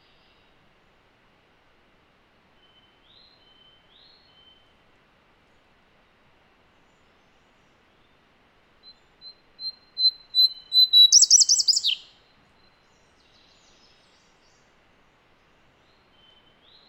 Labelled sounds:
Indian Blue Robin (Larvivora brunnea)
- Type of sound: song